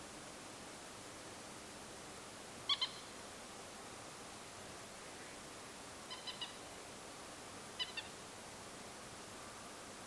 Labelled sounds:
Common Moorhen (Gallinula chloropus)
- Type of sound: flight call, nocturnal flight call
- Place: Farncombe, Surrey, England, United Kingdom
- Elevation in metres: 40
- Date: 2020-07-07 01:53